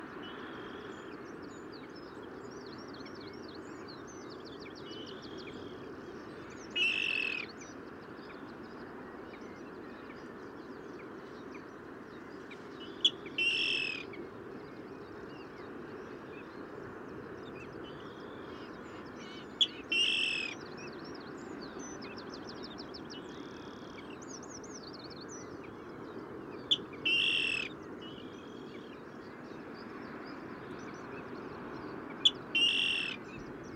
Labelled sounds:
Water Rail (Rallus aquaticus)
- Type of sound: call
- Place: Coddstown, Wexford, County Wexford, Ireland
- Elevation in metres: 0
- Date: 2022-04-16 05:30